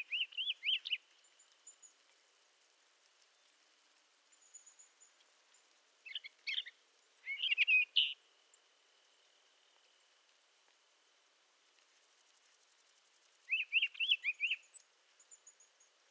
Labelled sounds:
Crissal Thrasher (Toxostoma crissale)
- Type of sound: song